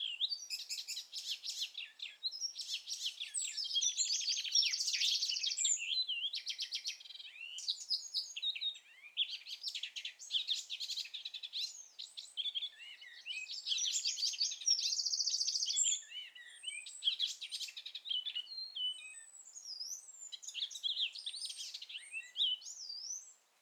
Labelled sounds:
Icterine Warbler (Hippolais icterina)
- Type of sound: song